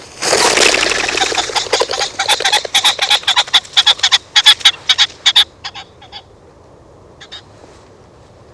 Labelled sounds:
Common Pheasant (Phasianus colchicus)
- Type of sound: flight call
- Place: National Nature Reserve of the Somme (near Saint-Quentin-en-Tourmont), Somme, Hauts-de-France, France
- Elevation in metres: 10
- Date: 2022-10-22 09:00